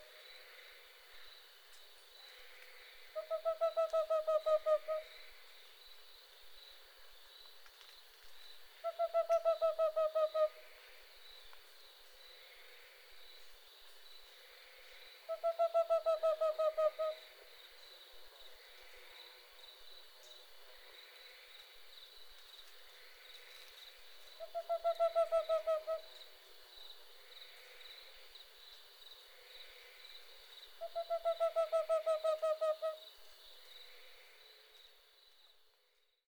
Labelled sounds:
Whiskered Screech Owl (Megascops trichopsis)
- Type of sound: song